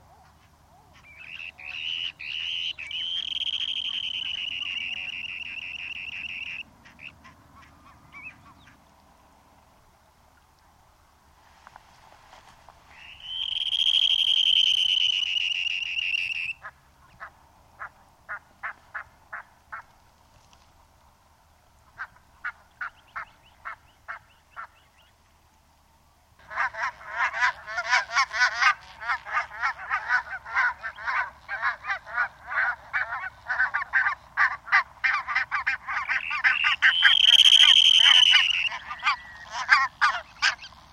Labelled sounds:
Dunlin (Calidris alpina)
- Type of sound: call, song
- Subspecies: arctica
- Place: Longyearbyen, Spitsbergen, Norway
- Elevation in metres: 50
- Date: 2014-06-01 17:45
- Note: +1C Overcast. Zoom H6 Telinga stereo